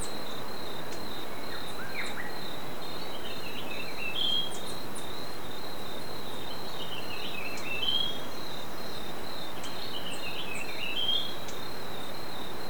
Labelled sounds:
Russet-crowned Warbler (Myiothlypis coronata)
- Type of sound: song